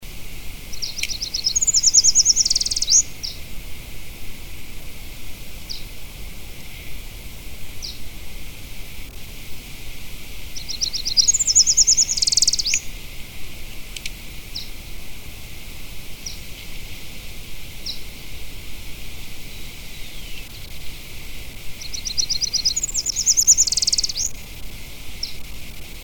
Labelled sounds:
Tropical Parula (Setophaga pitiayumi)
- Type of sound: song
- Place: Finca El Emporio (represa), Villa de Leyva, Boyaca, Colombia
- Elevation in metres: 2000
- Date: 2002-06-11